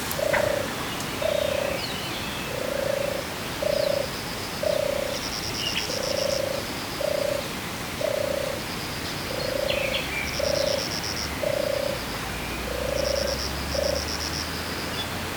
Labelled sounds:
European Turtle Dove (Streptopelia turtur)
- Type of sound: song
- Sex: male
- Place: Santa Maria, Tavira, Faro, Portugal
- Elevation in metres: 10
- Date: 2019-04-12 19:29